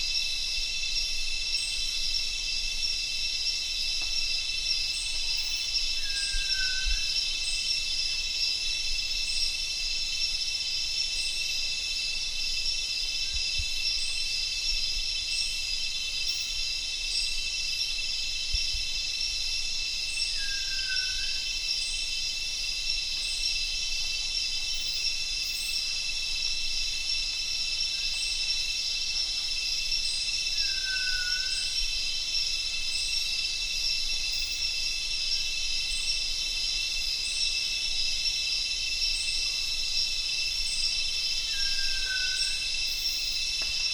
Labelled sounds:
Blyth's Frogmouth (Batrachostomus affinis)
- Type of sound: call